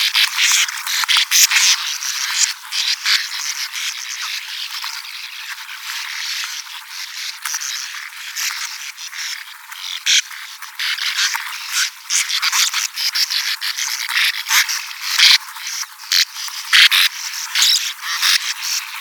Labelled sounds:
Pale Martin (Riparia diluta)